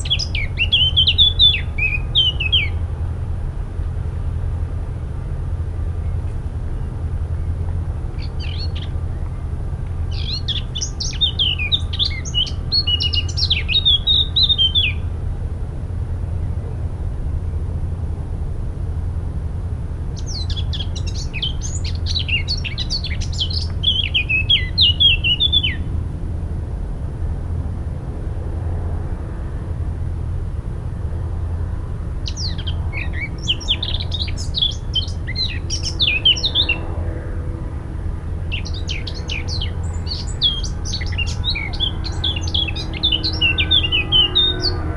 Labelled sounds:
Eurasian Blackcap (Sylvia atricapilla)
- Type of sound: song